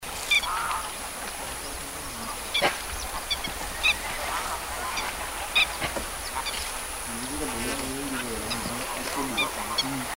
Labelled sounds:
Grey-headed Lapwing (Vanellus cinereus)
- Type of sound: call
- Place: Kaziranga National Park, Sohola Beel, Assam, India
- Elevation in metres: 70
- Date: 2012-11-25 08:30
- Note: Several birds seen in the muddy/grassy edges of the beel